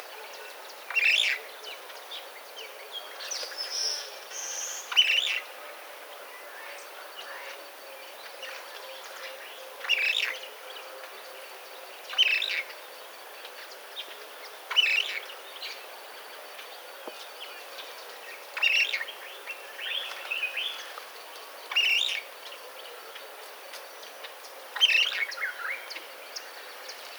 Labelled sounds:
Yellow-billed Shrike (Corvinella corvina)
- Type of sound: song
- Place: Coagri, Quinhámel, Biombo, Guinea-Bissau
- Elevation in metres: 10
- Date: 2020-02-20 08:00